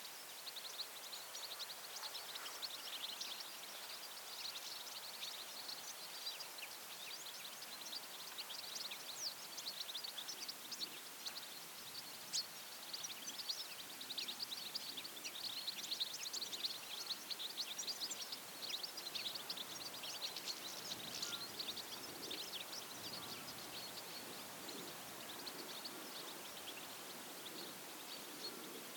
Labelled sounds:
European Goldfinch (Carduelis carduelis)
- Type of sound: flight call
- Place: Essen, Antwerpen, Vlaanderen, Belgium
- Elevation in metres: 30
- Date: 2018-10-13 00:00